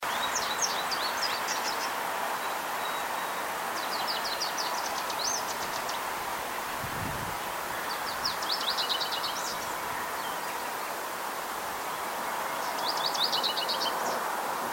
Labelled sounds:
American Goldfinch (Spinus tristis)
- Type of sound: song
- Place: Yard, Croton, New York, United States
- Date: 2013-03-31 10:00